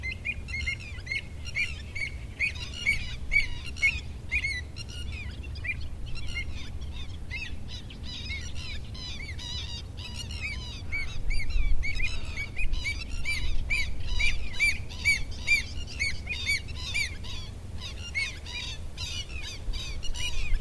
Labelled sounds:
Pied Avocet (Recurvirostra avosetta)
- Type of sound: alarm call, flight call
- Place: Al Wathba Wetland Reserve, United Arab Emirates
- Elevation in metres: 20
- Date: 2014-06-24 18:30
- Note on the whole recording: Nesting pair flying in to mob observer; also settling on sandy bank nearby. Red-wattled Lapwings and Black-winged Stilts doing likewise